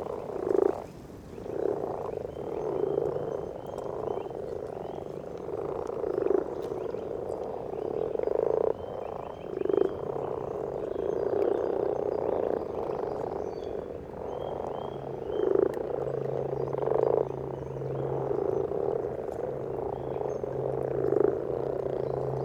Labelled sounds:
Common Frog (Rana temporaria)
- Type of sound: advertisement call